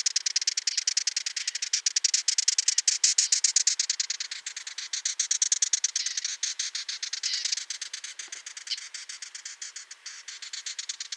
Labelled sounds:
Dartford Warbler (Curruca undata)
- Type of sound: alarm call
- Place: Rogliano, Haute-Corse, Corse, France
- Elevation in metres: 0
- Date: 2019-04-13 07:00